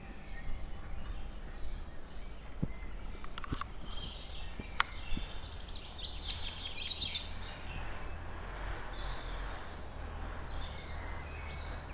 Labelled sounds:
Iberian Chiffchaff (Phylloscopus ibericus)
- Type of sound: song
- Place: Dirinon (near Brest), Finistère, Bretagne, France
- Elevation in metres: 110
- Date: 2023-05-14 16:14